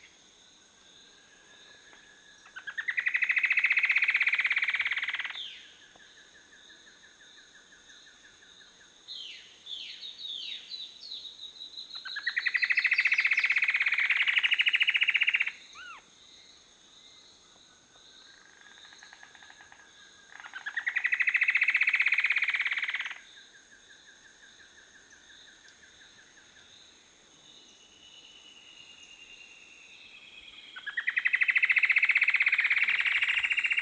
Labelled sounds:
Plumbeous Antbird (Myrmelastes hyperythrus)
- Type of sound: song
- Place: Bolpebra (near Centro), Nicolas Suarez, Departamento de Pando, Bolivia
- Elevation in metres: 280
- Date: 2021-10-09 17:33